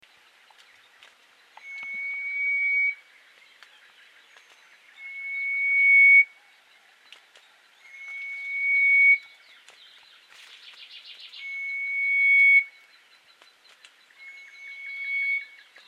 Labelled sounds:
Rubeho Warbler (Scepomycter rubehoensis)
- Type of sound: song
- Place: Kilosa, Morogoro Region, Tanzania
- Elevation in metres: 1900
- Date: 2017-10-14 12:05
- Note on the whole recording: Same bird(s) as XC430091, XC430092